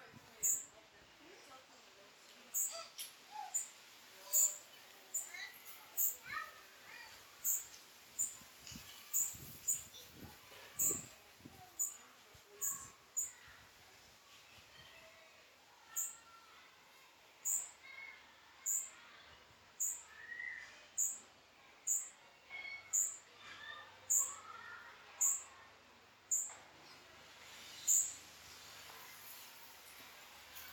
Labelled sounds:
Mediterranean Flycatcher (Muscicapa tyrrhenica)
- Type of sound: begging call
- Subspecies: tyrrhenica
- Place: Arrondissement de Calvi (near Algajola), Haute-Corse, Corse, France
- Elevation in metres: 10
- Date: 2021-07-13
- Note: juveniles calling inside their nest (1-2 days before fledging)